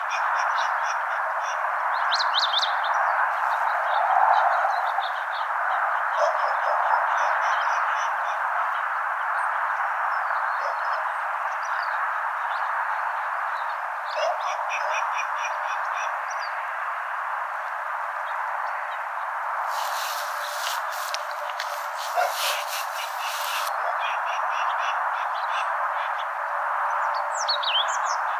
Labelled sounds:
Sooty Fox Sparrow (Passerella unalaschcensis)
- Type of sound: subsong
- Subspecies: sinuosa
- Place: Davis, CA, United States
- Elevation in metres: 20
- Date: 2020-11-12 12:30